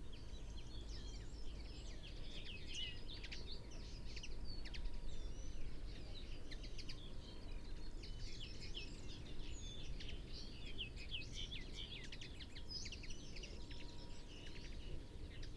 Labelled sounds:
Common Linnet (Linaria cannabina)